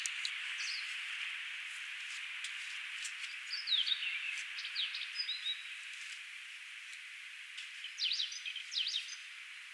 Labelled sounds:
Siberian Rubythroat (Calliope calliope)
- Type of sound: song
- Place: Rechka Mishiha village at Baikal Ringing Station, Tankhoy, Irkutsk, Russian Federation
- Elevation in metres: 461
- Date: 2018-05-30 00:33
- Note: Volume increase and sggressive high pass using Audacity